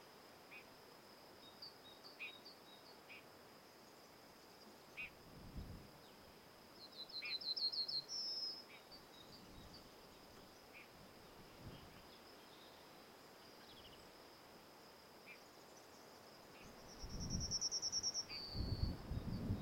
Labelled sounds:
Yellowhammer (Emberiza citrinella)
- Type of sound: song